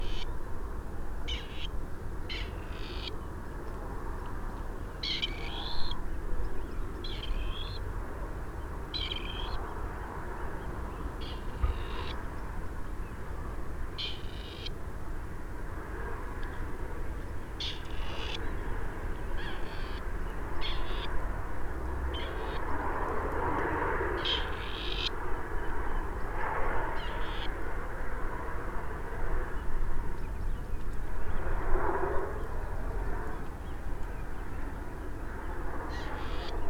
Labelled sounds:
Grey Partridge (Perdix perdix)
- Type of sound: call
- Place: Ryedale District (near Helperthorpe), North Yorkshire, England, United Kingdom
- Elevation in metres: 90
- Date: 2014-02-18 06:41